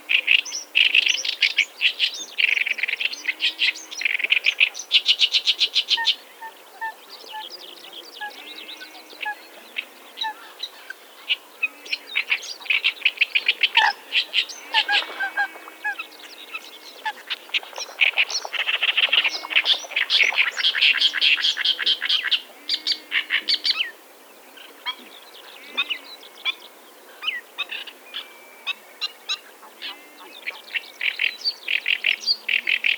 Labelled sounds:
Oriental Reed Warbler (Acrocephalus orientalis)
- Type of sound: song